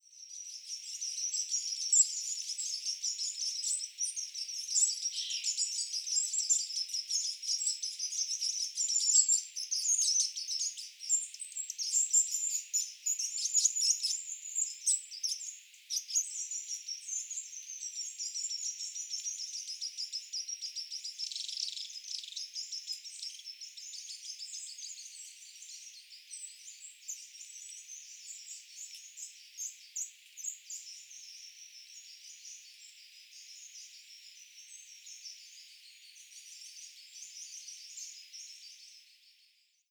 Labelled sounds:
Thorn-tailed Rayadito (Aphrastura spinicauda)
- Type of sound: call
- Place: Parque Alerce Andino, Chile
- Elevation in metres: 160
- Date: 2016-05-30 16:00